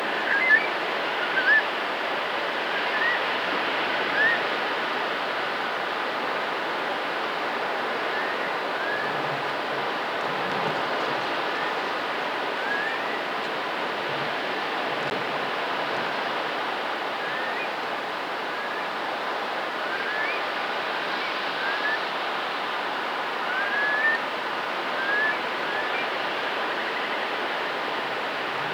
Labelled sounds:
Eurasian Curlew (Numenius arquata)
- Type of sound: call, nocturnal flight call
- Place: Île-de-Sein, Finistère, Bretagne, France
- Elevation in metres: 0
- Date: 2021-09-30 01:00